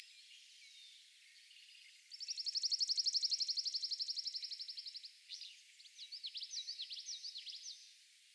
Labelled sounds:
Swamp Sparrow (Melospiza georgiana)
- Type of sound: song
- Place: Great SWamp NWR, Morris County, New Jersey, United States
- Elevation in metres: 70
- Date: 2022-06-03 08:00